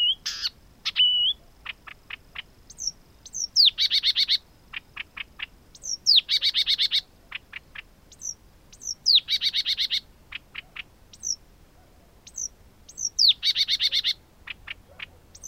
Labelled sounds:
Blyth's Reed Warbler (Acrocephalus dumetorum)
- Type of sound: song